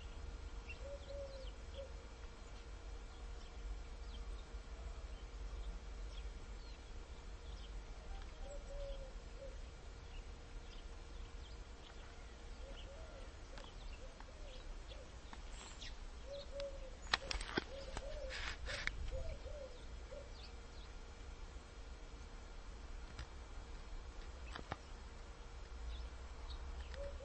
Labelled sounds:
Eurasian Tree Sparrow (Passer montanus)
- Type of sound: call